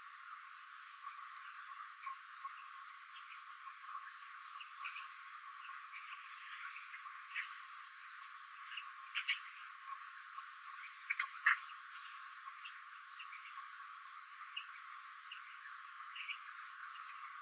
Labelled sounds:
Hawfinch (Coccothraustes coccothraustes)